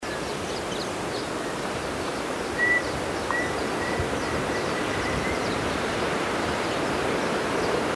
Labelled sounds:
Chestnut-naped Antpitta (Grallaria nuchalis)
- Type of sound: song
- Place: Antioquia: Páramo de Frontino, Colombia
- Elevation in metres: 3300
- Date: 2004-08-12 06:00
- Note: Tape ref. B 438